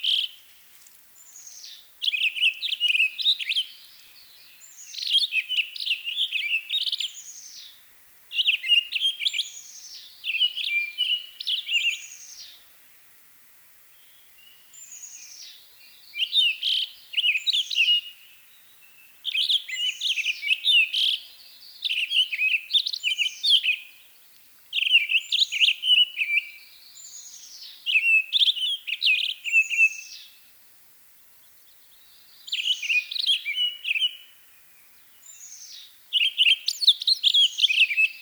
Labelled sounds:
Townsend's Solitaire (Myadestes townsendi)
- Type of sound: dawn song